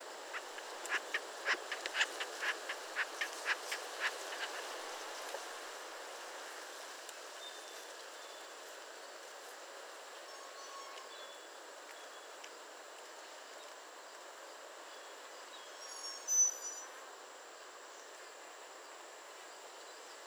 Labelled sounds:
Velasquez's Woodpecker (Melanerpes santacruzi)
- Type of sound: call, song
- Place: Puerto Ceiba, Paraíso, Tabasco, Mexico
- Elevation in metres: 0
- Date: 2023-06-18 06:39